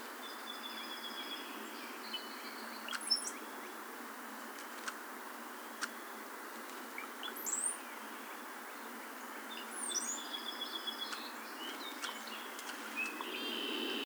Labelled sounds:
Brown-headed Cowbird (Molothrus ater)